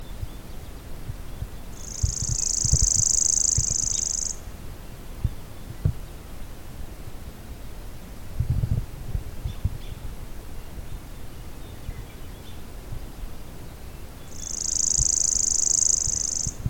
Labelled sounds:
Chipping Sparrow (Spizella passerina)
- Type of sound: song
- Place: North Cobble, Shasta County, California, United States
- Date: 2010-05-18 09:55
- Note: Habitat: Jeffery Pine Plantation, with low shrubby understory